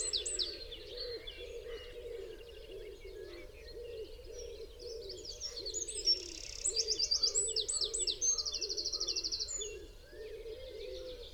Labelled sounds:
Eurasian Wren (Troglodytes troglodytes)
- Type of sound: song